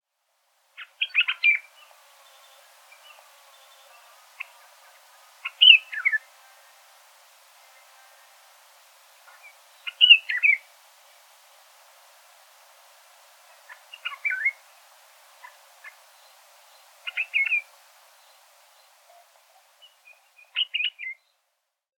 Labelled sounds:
African Red-eyed Bulbul (Pycnonotus nigricans)
- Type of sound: call
- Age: adult
- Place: City of Matlosana (near Klerksdorp), Southern DC, North West, South Africa
- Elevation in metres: 1300
- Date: 2021-05-11 14:30
- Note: Bird singing quietly along road in suburbia